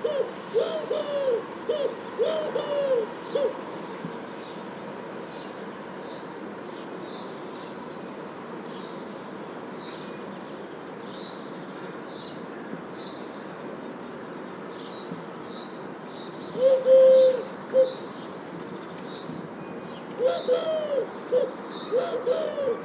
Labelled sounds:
Eurasian Collared Dove (Streptopelia decaocto)